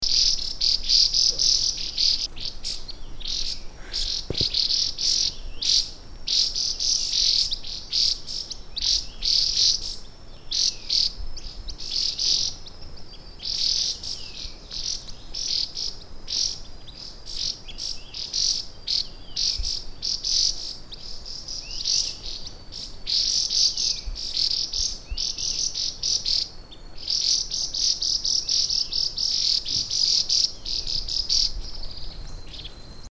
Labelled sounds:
Spectacled Parrotbill (Sinosuthora conspicillata)
- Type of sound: call
- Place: Tang Jia He Nature Reserve, Sichuan, China
- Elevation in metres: 2130
- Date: 2012-06-17 09:30
- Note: A few birds in dense narrow-stemmed bamboo understorey